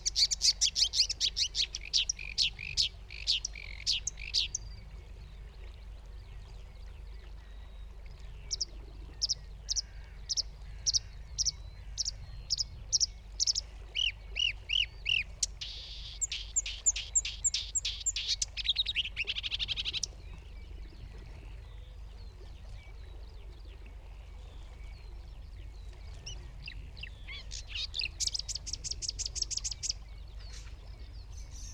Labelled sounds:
Marsh Warbler (Acrocephalus palustris)
- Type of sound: song